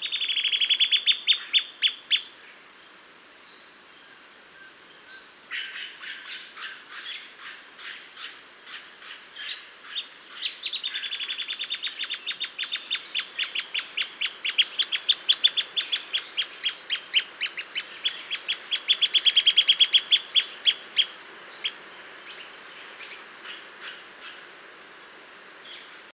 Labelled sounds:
Lesser Woodcreeper (Xiphorhynchus fuscus)
- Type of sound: song